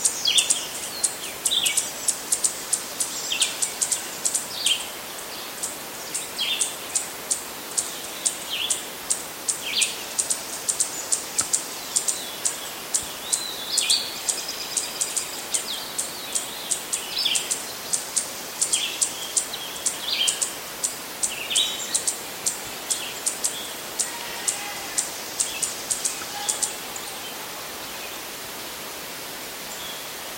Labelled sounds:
Black-and-white Warbler (Mniotilta varia)
- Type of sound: call